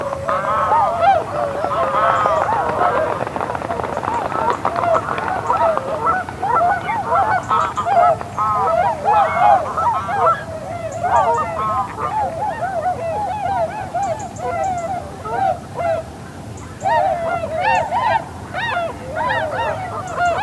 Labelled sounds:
Tundra Swan (Cygnus columbianus)
- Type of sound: flight call
- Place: Essen, Antwerpen, Vlaanderen, Belgium
- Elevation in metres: 20
- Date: 2021-02-21 00:00